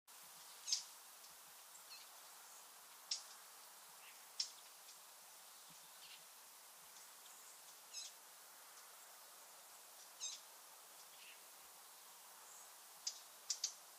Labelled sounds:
Eurasian Blackcap (Sylvia atricapilla)
- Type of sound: call
- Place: parque del alamillo, sevilla, andalucía, Spain
- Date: 2015-11-22
- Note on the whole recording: En este parque se ha utilizado principalmente vegetación autóptona y además hay más macizos de matorral de lo acostumbrado en este tipo de lugares. También hay dos lagunas que se han hecho aprovechando el cercano río Guadalquivir. Por todo ésto y por su cercanía fluvial es un lugar con una alta diversidad ornítica